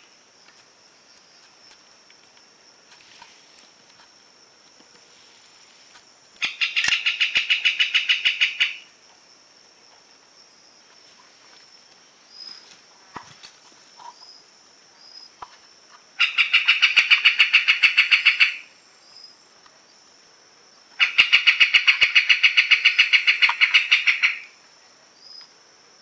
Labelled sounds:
Ringed Kingfisher (Megaceryle torquata)
- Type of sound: song